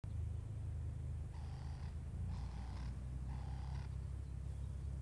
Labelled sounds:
Ring-necked Dove (Streptopelia capicola)
- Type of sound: call
- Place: Cavalli Wine and Stud Farm, Western Cape, South Africa
- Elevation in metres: 130
- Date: 2016-02-18 09:00
- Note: Bird was heard in Somerset West on 18 Feb 2016